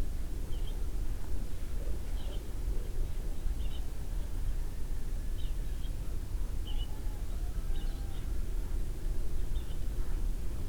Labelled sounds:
Grey Partridge (Perdix perdix)
- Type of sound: call